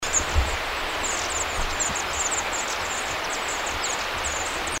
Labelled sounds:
Black-throated Bushtit (Aegithalos concinnus)
- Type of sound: call
- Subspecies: iredalei
- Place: Forest below Takstang Monastery, Paro, Bhutan
- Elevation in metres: 2600
- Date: 2012-11-04 09:00
- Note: Several birds moving through low bush and scrub habitat in a open marshy area at the foot of the climb up to the monastery